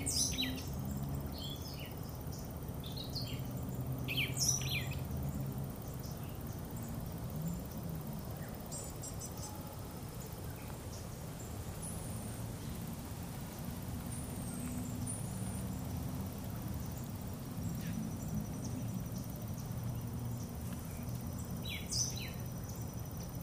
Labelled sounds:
Orange-billed Nightingale-Thrush (Catharus aurantiirostris)